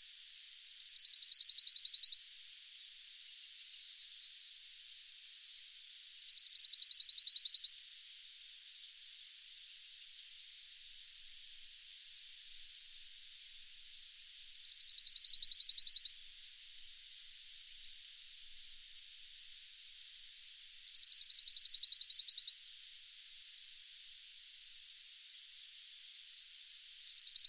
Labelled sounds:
Chipping Sparrow (Spizella passerina)
- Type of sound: song